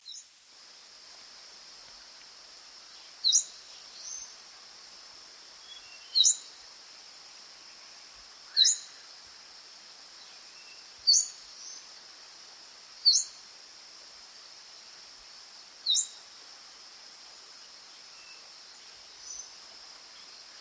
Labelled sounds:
Wakolo Myzomela (Myzomela wakoloensis)
- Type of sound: call
- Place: Buru; about 3 km from Danau Rana, Indonesia
- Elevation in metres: 950
- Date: 1999-01-07
- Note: Previously published on AVoCet as AV4252. Certainty: seen. ID determined by: 100%. GPS: estimate from Google Earth. Habitat: logged forest. noise reduction